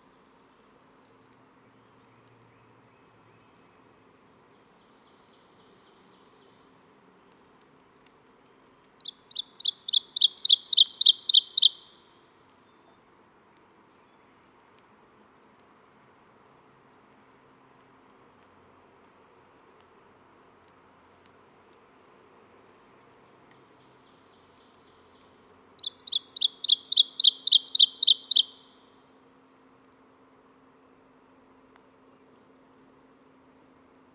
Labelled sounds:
Ovenbird (Seiurus aurocapilla)
- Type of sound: song